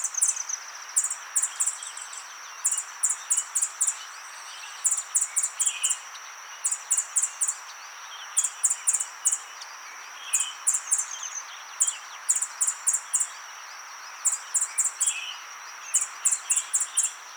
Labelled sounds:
Red Fody (Foudia madagascariensis)
- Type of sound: song